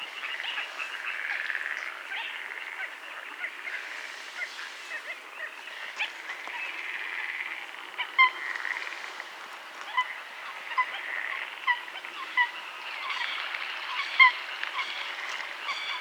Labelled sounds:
Little Crake (Zapornia parva)
- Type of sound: alarm call, call, song, subsong
- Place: Rogliano, Haute-Corse, Corse, France
- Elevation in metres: 0
- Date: 2019-04-05 21:00